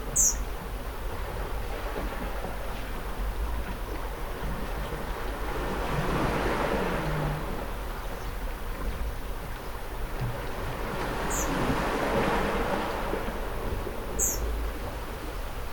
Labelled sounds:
Mediterranean Flycatcher (Muscicapa tyrrhenica)
- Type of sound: call